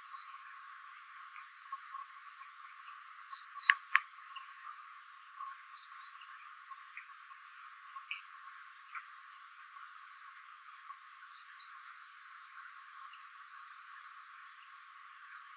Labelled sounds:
Hawfinch (Coccothraustes coccothraustes)